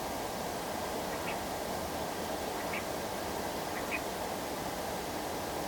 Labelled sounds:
Common Quail (Coturnix coturnix)
- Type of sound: flight call, nocturnal flight call
- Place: Ixelles Couronne, Bruxelles, Belgium
- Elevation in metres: 80
- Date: 2023-05-15 02:00
- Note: Emitted in flight, coming nearer